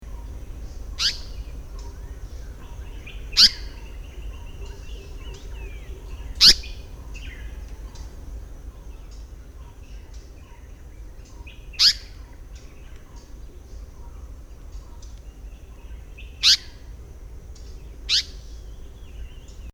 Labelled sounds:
Indian Paradise Flycatcher (Terpsiphone paradisi)
- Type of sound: call
- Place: Phansad, Raigad, Maharashtra, India
- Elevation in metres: 220
- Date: 2013-03-13 06:49